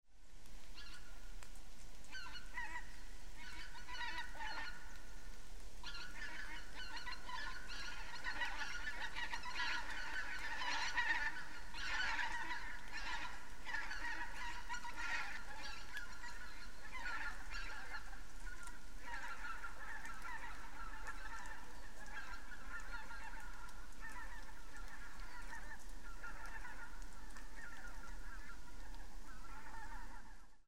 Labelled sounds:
Greater White-fronted Goose (Anser albifrons)
- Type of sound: call, flight call
- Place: Akcja Siemianowka Bird Ringing Station (near Siemianowka), Podlaskie Voivodeship, Poland
- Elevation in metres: 150
- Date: 2020-10-28 07:00